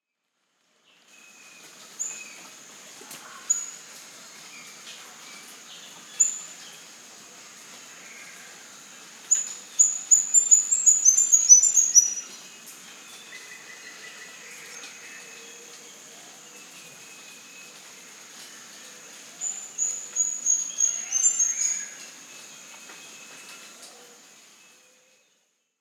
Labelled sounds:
Rufous Fantail (Rhipidura rufifrons)
- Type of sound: call, song
- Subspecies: intermedia
- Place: Mt Lewis, Atherton Tableland, Qld, Australia
- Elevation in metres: 1000
- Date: 2017-01-19 07:30